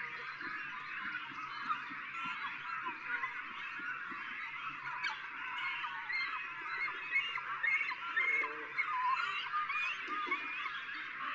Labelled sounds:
Great Cormorant (Phalacrocorax carbo)